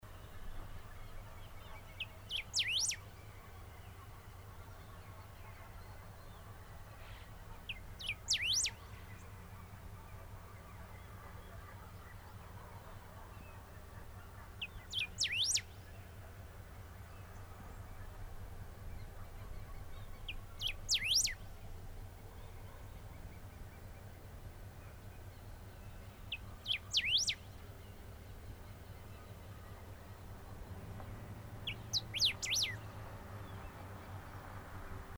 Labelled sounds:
Golden-billed Saltator (Saltator aurantiirostris)
- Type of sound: song
- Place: Campo Avalos-KM 173, Monte Caseros, Corrientes, Argentina
- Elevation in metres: 80
- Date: 2010-08-18